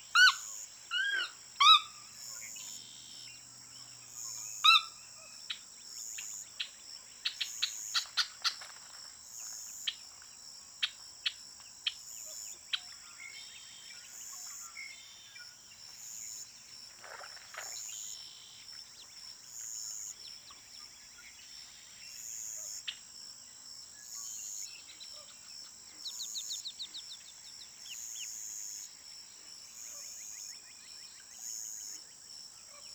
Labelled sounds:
Sora (Porzana carolina)
- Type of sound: call